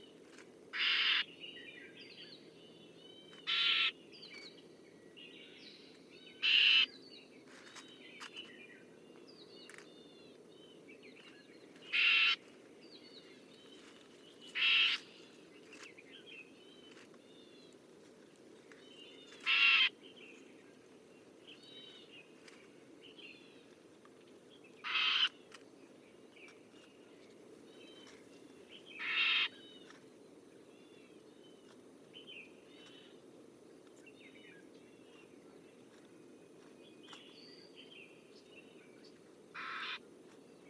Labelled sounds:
Chinese Grassbird (Graminicola striatus)
- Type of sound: alarm call, call
- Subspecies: sinicus
- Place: Tai Mo Shan, Hong Kong, China
- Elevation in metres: 750
- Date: 2004-03-11 08:30